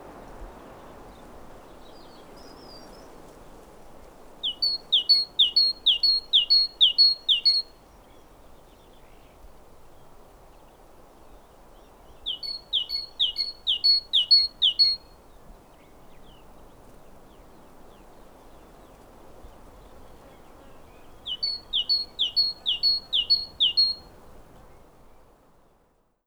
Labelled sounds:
Great Tit (Parus major)
- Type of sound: song